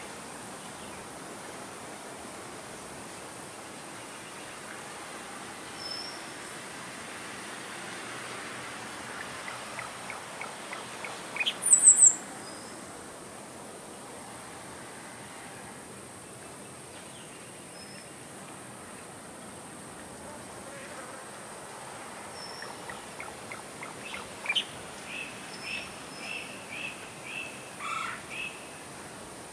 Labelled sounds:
Shiny Cowbird (Molothrus bonariensis)
- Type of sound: song